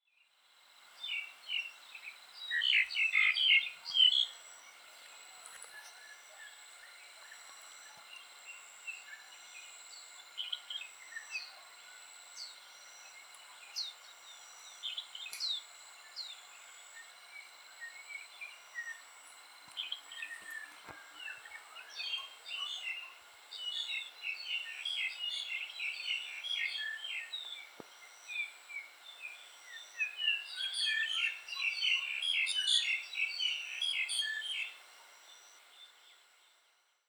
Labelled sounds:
Black-collared Starling (Gracupica nigricollis)
- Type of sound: song
- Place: Tad Fane, Paksong KM38, Champasak, Laos
- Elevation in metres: 950
- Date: 2021-03-19 07:30